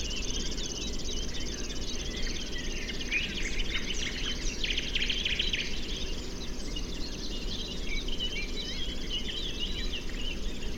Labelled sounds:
River Warbler (Locustella fluviatilis)
- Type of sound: song